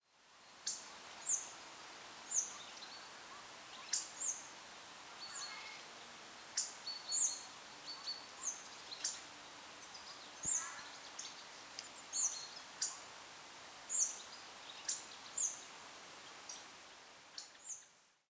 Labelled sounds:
Hawfinch (Coccothraustes coccothraustes)
- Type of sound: call
- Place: Tychy Mąkołowiec Kolibrów (near Tychy), Tychy, śląskie, Poland
- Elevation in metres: 260
- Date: 2019-10-19 15:30
- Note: The edge of the city, birds sitting on high trees, high pass filter 3000 Hz, 6 dB, ZOOM H1n